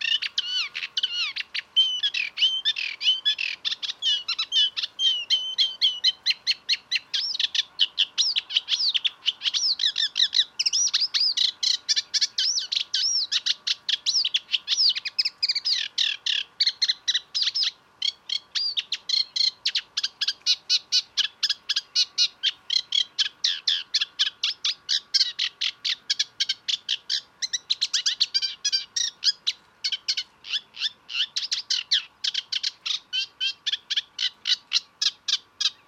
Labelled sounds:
African Reed Warbler (Acrocephalus baeticatus)
- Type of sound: song